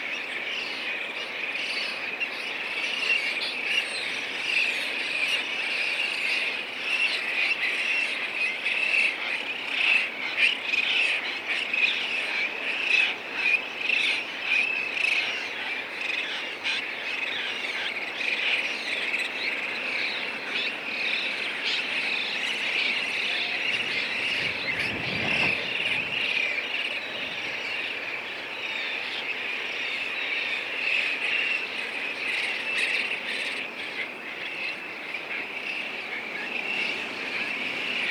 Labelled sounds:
Cassin's Auklet (Ptychoramphus aleuticus)
- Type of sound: song